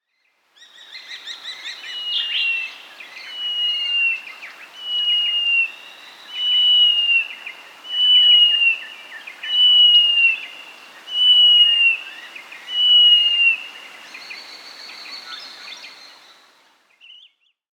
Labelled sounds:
Black-eared Cuckoo (Chrysococcyx osculans)
- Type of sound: song
- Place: Flinders Ranges, South Australia, Australia
- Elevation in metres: 280
- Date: 2016-09-03 08:30